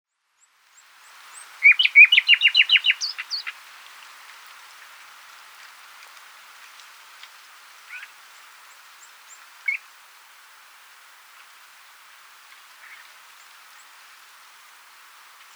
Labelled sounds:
Common Nightingale (Luscinia megarhynchos)
- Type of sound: song
- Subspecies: golzii
- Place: Korgalzhyn region, Akmola, Kazakhstan
- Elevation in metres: 300
- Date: 2013-05-11 19:00